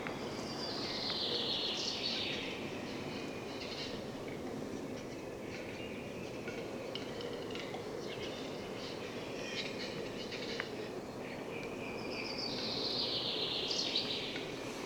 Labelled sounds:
Western Capercaillie (Tetrao urogallus)